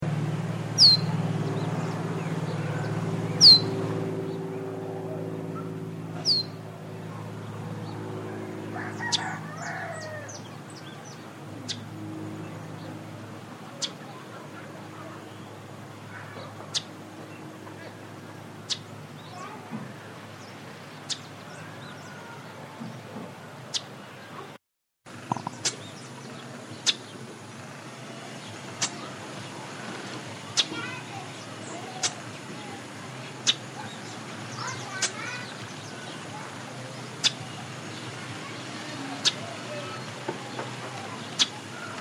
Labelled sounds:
Chestnut-capped Blackbird (Chrysomus ruficapillus)
- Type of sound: call
- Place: Santa Cruz City, Santa Cruz, Bolivia
- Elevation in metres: 350
- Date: 2001-10-23 16:28
- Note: After playback. In open backyard habitat with small marsh